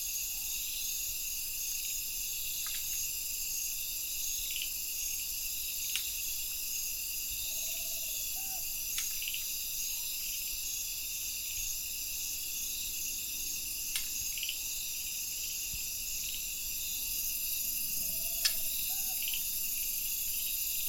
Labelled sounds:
Tropical Screech Owl (Megascops choliba)
- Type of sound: song